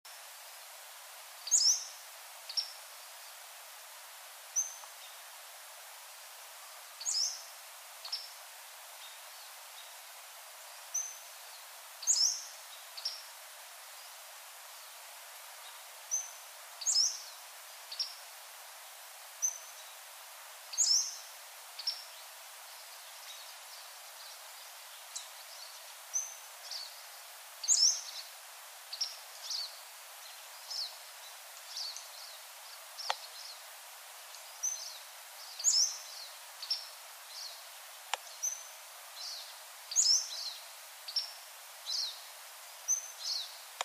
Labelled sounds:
Pacific-slope Flycatcher (Empidonax difficilis)
- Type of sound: song
- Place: John Dean PP, North Saanich, British Columbia, Canada
- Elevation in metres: 300
- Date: 2012-05-10 12:00